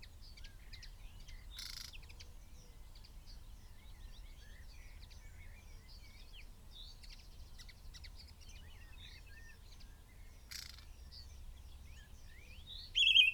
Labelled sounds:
Song Thrush (Turdus philomelos)
- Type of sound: song